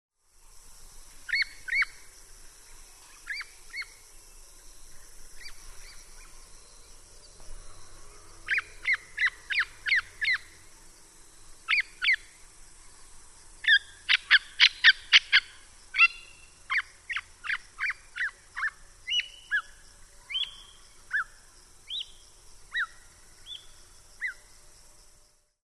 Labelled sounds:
Greater Vasa Parrot (Coracopsis vasa)
- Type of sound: call
- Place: Ankarafantsika NP, Mahajanga, Madagascar
- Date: 2012-10-10 18:00